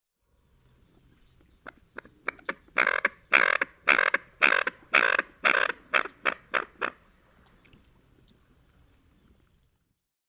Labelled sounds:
American Coot (Fulica americana)
- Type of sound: call
- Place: Peña Blanca Lake, Arizona, United States
- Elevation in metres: 1200
- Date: 2017-12-27 08:45